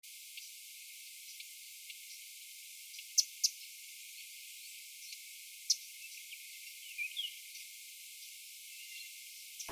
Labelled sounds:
Coal Tit (Periparus ater)
- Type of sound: song
- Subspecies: derjugini
- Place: Abchasia, Pizunda, Georgia
- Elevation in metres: 80
- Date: 2014-08-21 09:00